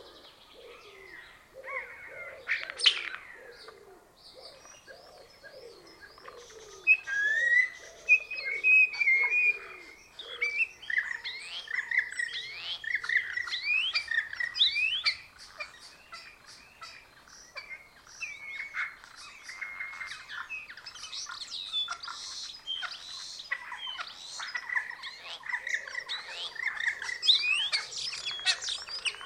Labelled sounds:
Common Starling (Sturnus vulgaris)
- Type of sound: song